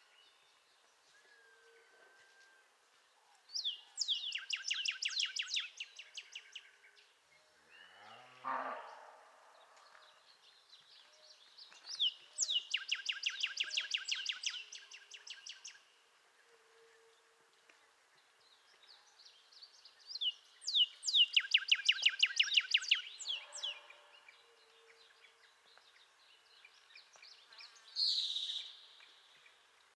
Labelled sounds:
Northern Cardinal (Cardinalis cardinalis)
- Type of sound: song